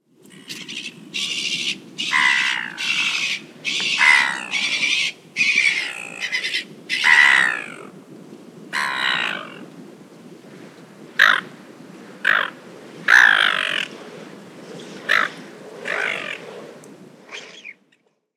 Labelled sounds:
Silver Gull (Chroicocephalus novaehollandiae)
- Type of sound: call
- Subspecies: novaehollandiae
- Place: Sewage treatment plant, Rottnest Island, Australia
- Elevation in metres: 0
- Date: 2017-08-04 08:00